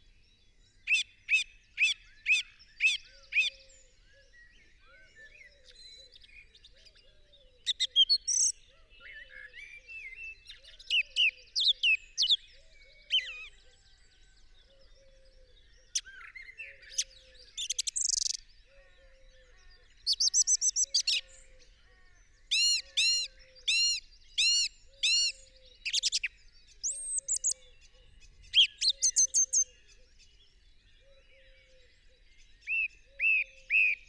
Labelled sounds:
Song Thrush (Turdus philomelos)
- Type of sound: song